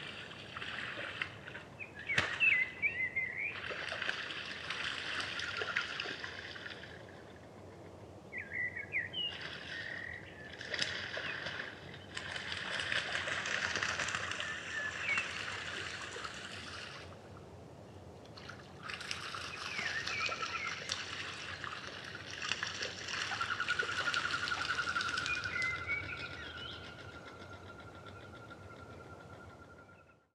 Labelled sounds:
Common Goldeneye (Bucephala clangula)